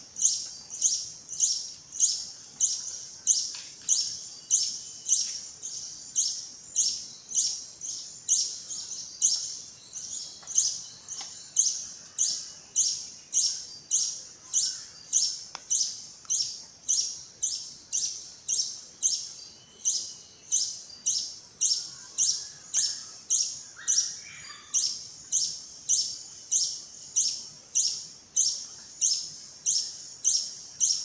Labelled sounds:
Long-billed Hermit (Phaethornis longirostris)
- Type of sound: song
- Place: Pipeline Road, Soberania National Park, Panama
- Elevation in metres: 70
- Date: 2020-08-11 07:45